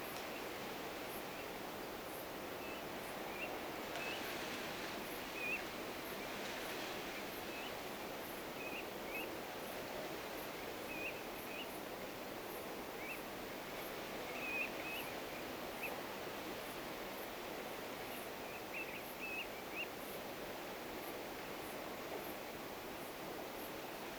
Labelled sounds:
Common Ringed Plover (Charadrius hiaticula)
- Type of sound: nocturnal flight call
- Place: Portland Bill Bird Observatory, Dorset, England, United Kingdom
- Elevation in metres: 20
- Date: 2021-09-14 2:48
- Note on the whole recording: Autonomous NFC recording. Recorded in the garden of the observatory, surrounded by coastal scrubland. No edits, recorded using Olympus LS-P1